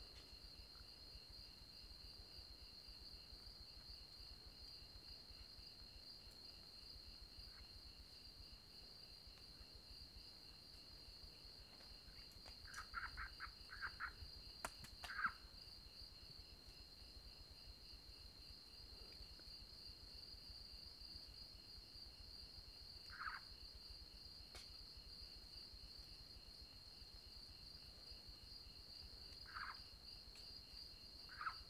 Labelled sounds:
Elf Owl (Micrathene whitneyi)